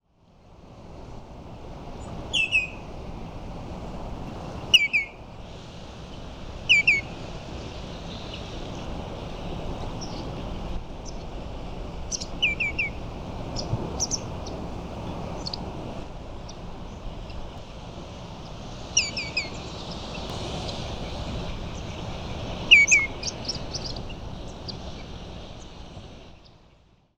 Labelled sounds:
Common Greenshank (Tringa nebularia)
- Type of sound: flight call
- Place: Corigliano-Rossano, Province of Cosenza, Calabria, Italy
- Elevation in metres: 0
- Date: 2023-11-07 16:05